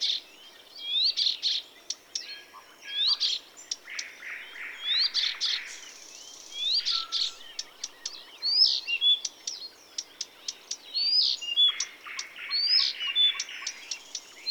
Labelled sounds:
Blyth's Reed Warbler (Acrocephalus dumetorum)